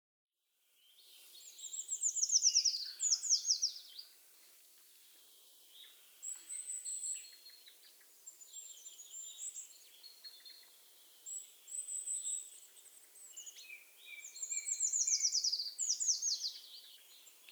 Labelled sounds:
Eurasian Treecreeper (Certhia familiaris)
- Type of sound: song
- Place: Helgøya, Ringsaker, Hedmark, Norway
- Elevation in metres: 280
- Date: 2016-05-04 07:20